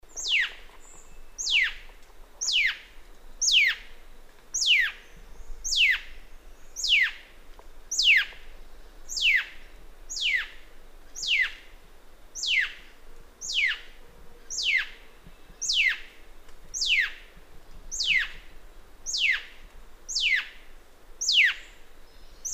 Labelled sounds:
Black Pitohui (Melanorectes nigrescens)
- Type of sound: call?
- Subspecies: nigrescens
- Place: near Camp David, Arfak Mountains, Papua, Indonesia
- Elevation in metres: 1800
- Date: 2009-07-16 09:00
- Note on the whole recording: calls from the male of a pair and a juvenile bird